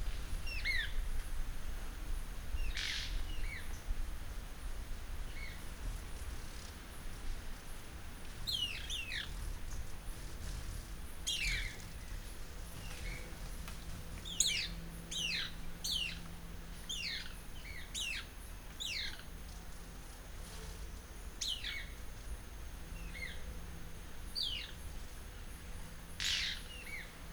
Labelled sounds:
Golden-collared Manakin (Manacus vitellinus)